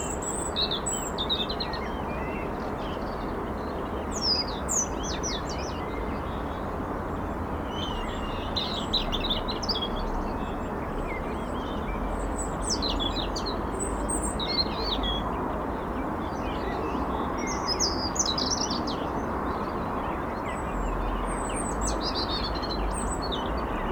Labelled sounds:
European Robin (Erithacus rubecula)
- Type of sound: song